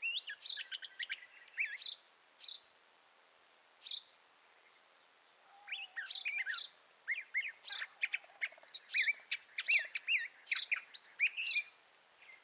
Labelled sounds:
Curve-billed Thrasher (Toxostoma curvirostre)
- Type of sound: song